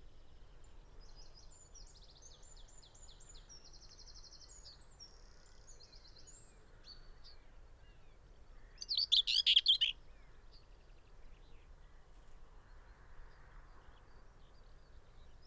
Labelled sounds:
Common Whitethroat (Curruca communis)
- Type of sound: song